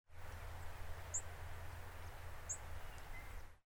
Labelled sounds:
Vesper Sparrow (Pooecetes gramineus)
- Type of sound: flight call
- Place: Upper Moreland Township (near Bryn Athyn), Montgomery County, Pennsylvania, United States
- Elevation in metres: 80
- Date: 2016-10-11 07:30